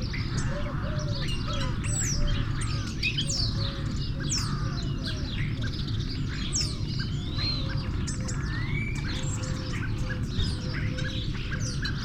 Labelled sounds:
Common Starling (Sturnus vulgaris)